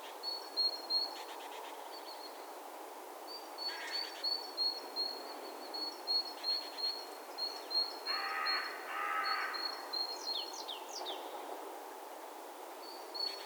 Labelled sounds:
Great Tit (Parus major)
- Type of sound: song